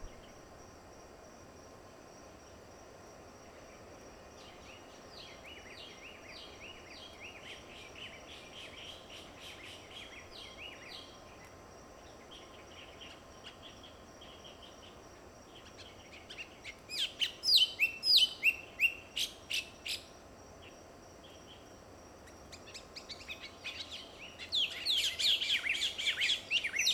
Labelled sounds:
Bronzed Drongo (Dicrurus aeneus)
- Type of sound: song